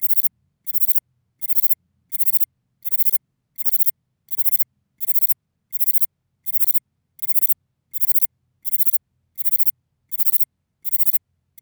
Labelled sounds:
Platycleis intermedia
- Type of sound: calling song